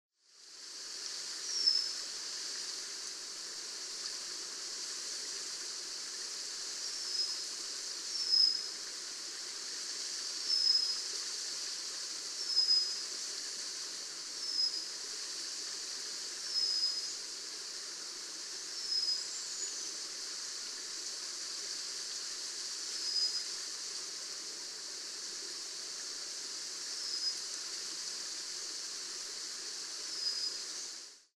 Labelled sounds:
Bornean Forktail (Enicurus borneensis)
- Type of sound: call
- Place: Mount Kinabalu lower slopes, Sabah, Borneo, Malaysia
- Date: 2017-02-04 09:00